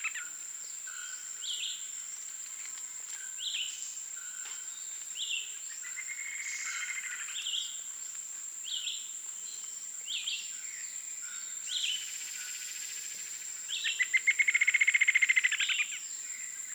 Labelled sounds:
Bahia Antwren (Herpsilochmus pileatus)
- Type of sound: song